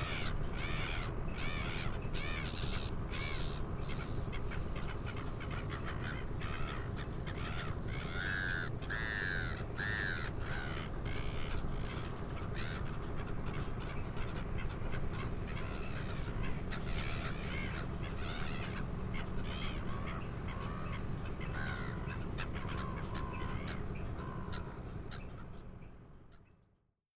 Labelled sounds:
Grey-headed Gull (Chroicocephalus cirrocephalus)